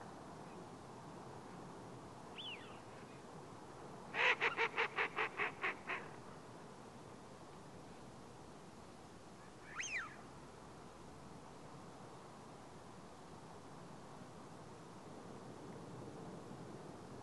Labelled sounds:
Eurasian Wigeon (Mareca penelope)
- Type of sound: call
- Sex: female
- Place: Barleycove, County Cork, Ireland
- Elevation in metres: 0
- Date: 2022-11-07 08:00